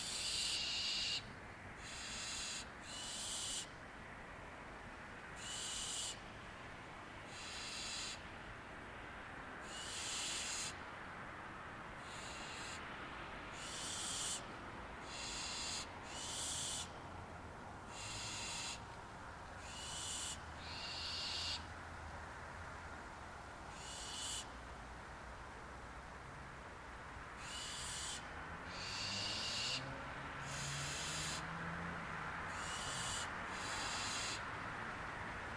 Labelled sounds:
Western Barn Owl (Tyto alba)